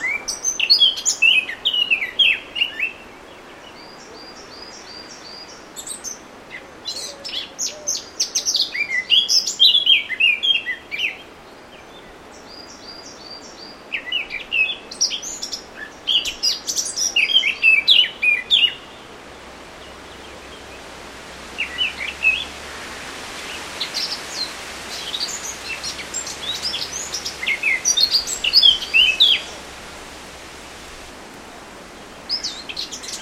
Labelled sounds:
Eurasian Blackcap (Sylvia atricapilla)
- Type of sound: song